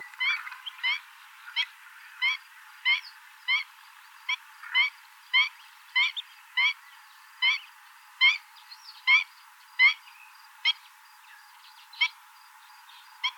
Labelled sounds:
Black-winged Stilt (Himantopus himantopus)
- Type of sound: flight call
- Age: adult
- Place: Emthanjeni Local Municipality, Bo-Karoo, Northern Cape, South Africa
- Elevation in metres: 1300
- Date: 2020-10-16 16:00